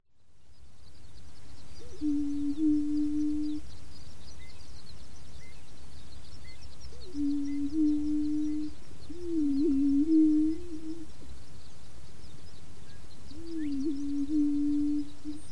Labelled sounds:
Greater Prairie Chicken (Tympanuchus cupido)
- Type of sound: drumming, song
- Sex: male
- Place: Bledsoe Ranch (PRIVATE), Wray, Yuma County, Colorado, United States
- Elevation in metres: 1100
- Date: 2016-04-15 05:23
- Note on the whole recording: This is 48 minutes before sunrise and at the lek. One male started singing, then two, and by the end of this recording about ten males were singing. The lek had a total of 29 birds including 26 males. They were displaying, feet drumming, sparing, hoping up and down while engaging other males and resting